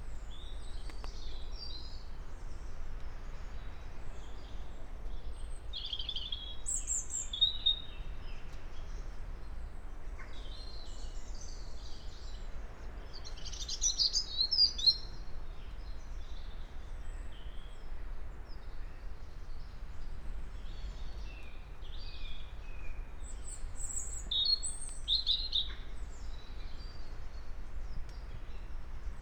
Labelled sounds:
European Robin (Erithacus rubecula)
- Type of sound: song